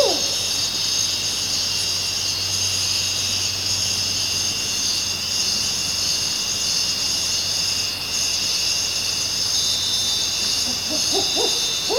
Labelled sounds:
Black-and-white Owl (Strix nigrolineata)